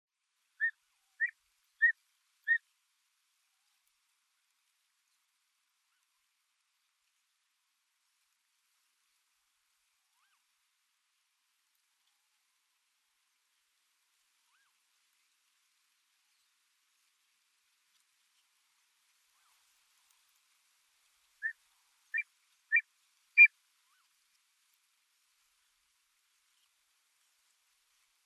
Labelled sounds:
Greater Spotted Eagle (Clanga clanga)
- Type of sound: begging call, call
- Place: Gmina Trzcianne (near Laskowiec), Powiat moniecki, Podlaskie, Poland
- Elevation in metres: 100
- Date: 2017-07-28 13:00